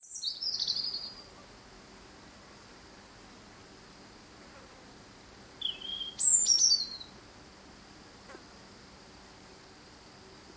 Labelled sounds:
European Robin (Erithacus rubecula)
- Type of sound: song
- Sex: male
- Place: Barragem da Ortiga, Gavião, Gavião Municipality, Portalegre District, Portugal
- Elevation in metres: 50
- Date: 2013-09-17 13:30
- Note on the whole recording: Riverside forest